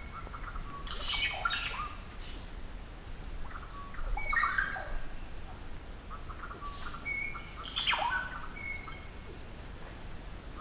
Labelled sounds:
Yellow-rumped Cacique (Cacicus cela)
- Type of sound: song